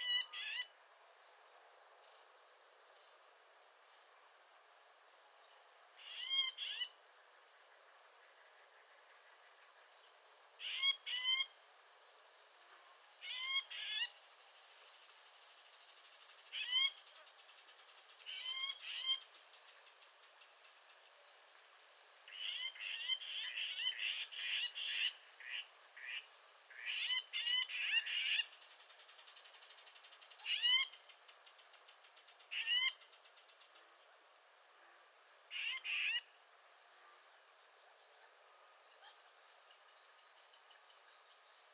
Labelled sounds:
Loggerhead Shrike (Lanius ludovicianus)
- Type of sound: call